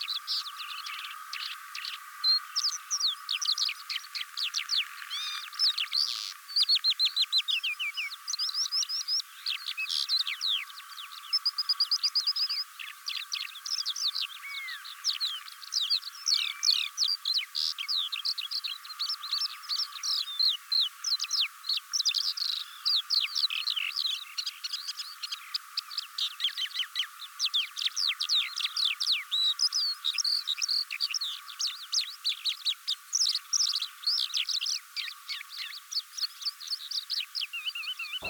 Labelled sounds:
White-winged Lark (Alauda leucoptera)
- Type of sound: song